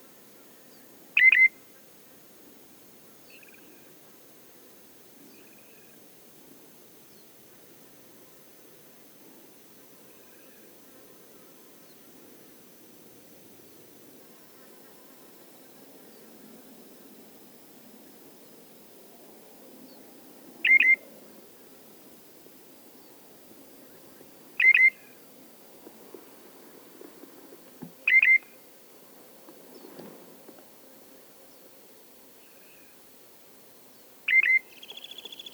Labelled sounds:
Loggerhead Shrike (Lanius ludovicianus)
- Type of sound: song